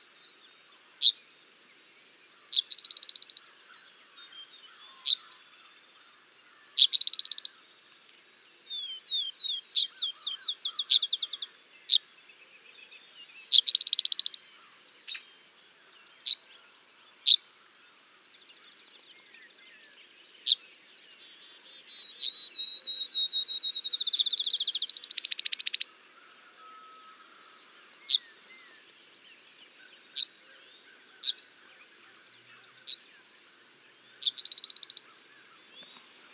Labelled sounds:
Eastern Meadowlark (Sturnella magna)
- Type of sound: call